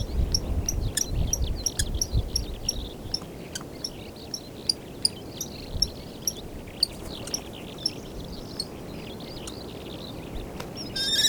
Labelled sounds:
Common Kestrel (Falco tinnunculus)